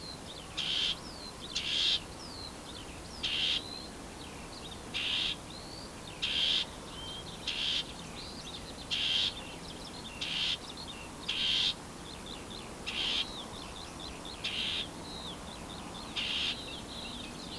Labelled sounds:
Common Whitethroat (Curruca communis)
- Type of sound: alarm call